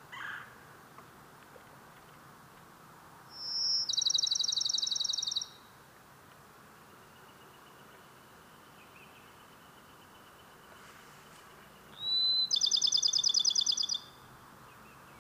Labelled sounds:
Bachman's Sparrow (Peucaea aestivalis)
- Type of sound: song